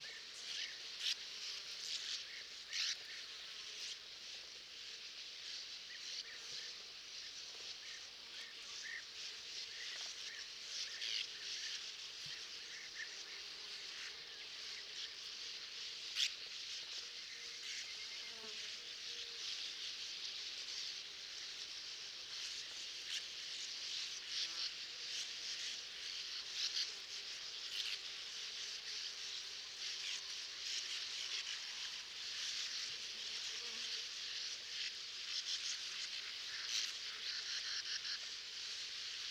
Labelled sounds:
Sand Martin (Riparia riparia)
- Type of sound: call, flight call
- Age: adult
- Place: Vega de Toledo (near El Carpio de Tajo), Toledo, Castile-La Mancha, Spain
- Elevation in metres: 400
- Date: 2022-04-30 17:00
- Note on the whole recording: Large breeding colony with hundreds of birds flying to their nests located on the wall of a gravel pit. Background: Merops apiaster. (Same breeding colony that XC722338)